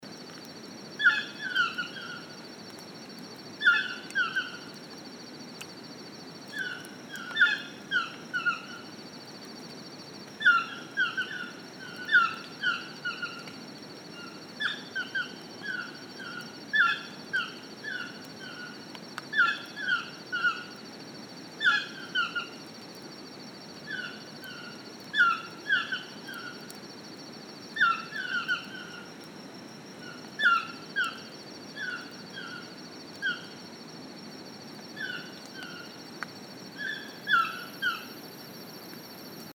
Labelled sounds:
Yellow-throated Toucan (Ramphastos ambiguus)
- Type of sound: song
- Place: Vía Antigua a Neiva, Mirador de los tucanes, Colombia
- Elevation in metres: 1300
- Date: 2019-11-22 15:30